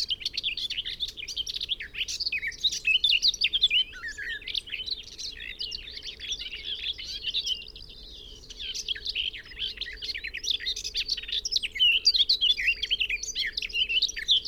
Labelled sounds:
Garden Warbler (Sylvia borin)
- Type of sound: song